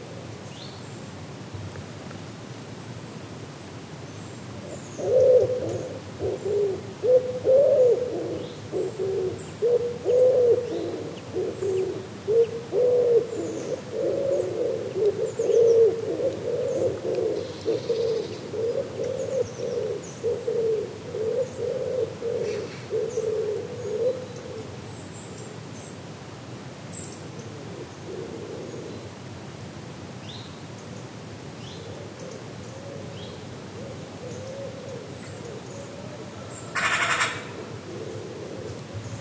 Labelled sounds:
Common Wood Pigeon (Columba palumbus)
- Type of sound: song